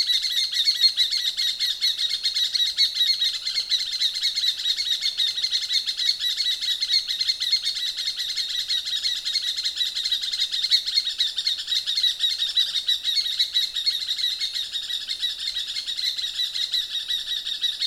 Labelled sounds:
Heart-spotted Woodpecker (Hemicircus canente)
- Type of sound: call